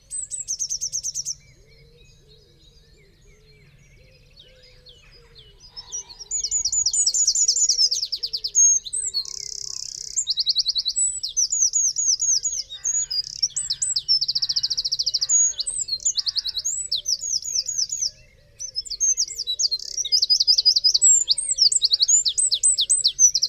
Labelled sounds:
Eurasian Wren (Troglodytes troglodytes)
- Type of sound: song